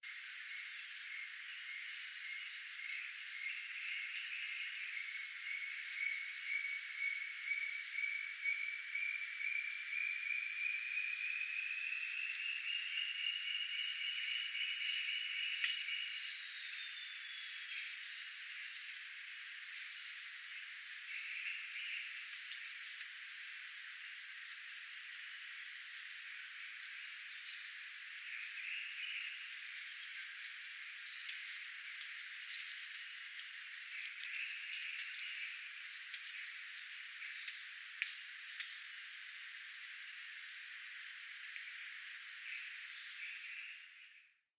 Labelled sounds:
White-browed Foliage-gleaner (Anabacerthia amaurotis)
- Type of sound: call
- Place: Reserva Ecológica de Guapi Açu (REGUA), RJ, Brazil
- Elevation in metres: 750
- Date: 2015-10-26 10:20
- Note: same ind. as XC287493